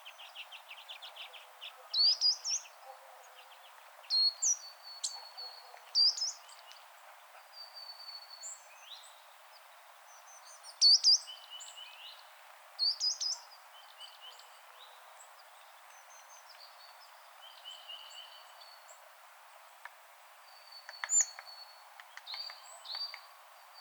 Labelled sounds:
Coal Tit (Periparus ater)
- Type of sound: call